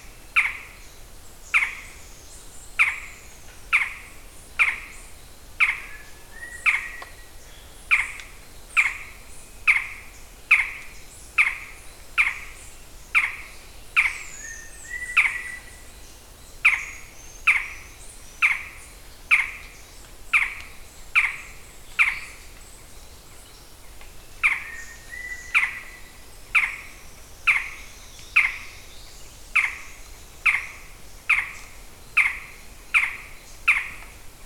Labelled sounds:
Long-tailed Tapaculo (Scytalopus micropterus)
- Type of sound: song